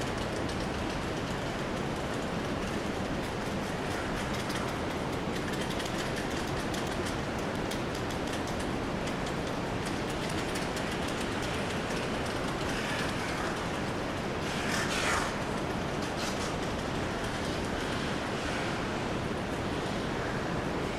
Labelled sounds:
Oilbird (Steatornis caripensis)